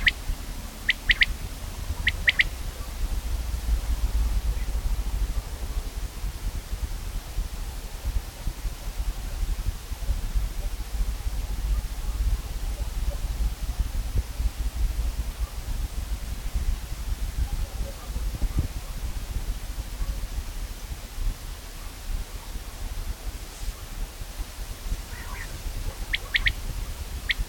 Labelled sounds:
Common Quail (Coturnix coturnix)